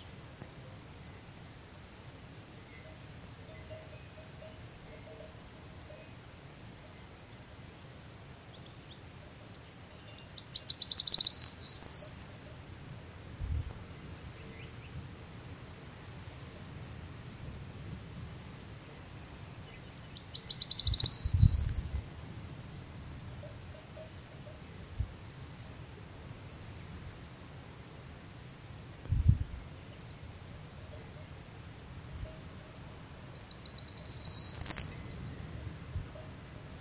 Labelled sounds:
Corn Bunting (Emberiza calandra)
- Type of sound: song